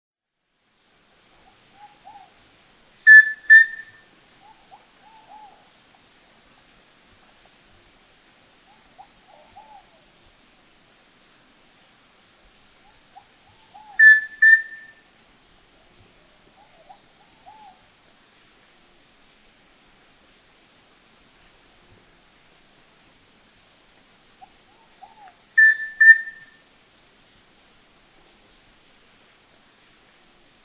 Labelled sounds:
Rufous-breasted Antthrush (Formicarius rufipectus)
- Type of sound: song
- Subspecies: thoracicus
- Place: Wildsumaco, 5km NW Guagua Sumaco, Napo, Ecuador
- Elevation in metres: 1450
- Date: 2011-02-12 14:32
- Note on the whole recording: Natural vocalization. Near a stream in primary forest